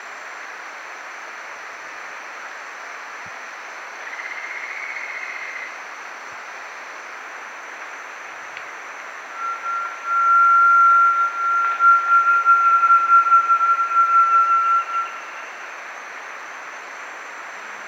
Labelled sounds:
Brazilian Tinamou (Crypturellus strigulosus)
- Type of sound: song